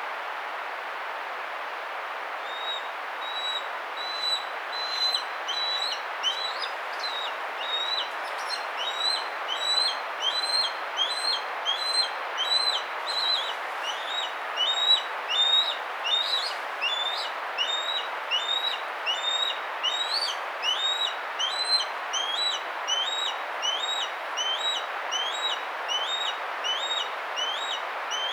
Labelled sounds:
Harris's Hawk (Parabuteo unicinctus)